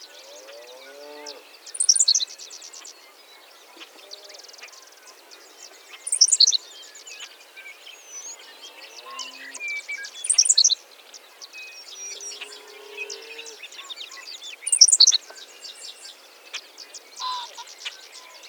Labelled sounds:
Henslow's Sparrow (Centronyx henslowii)
- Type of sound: song